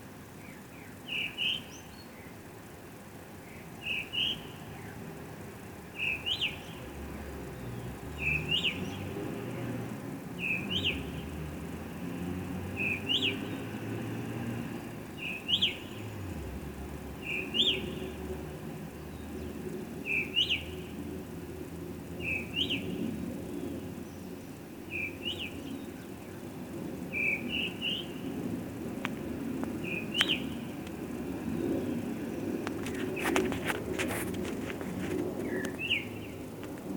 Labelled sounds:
Tropical Mockingbird (Mimus gilvus)
- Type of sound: song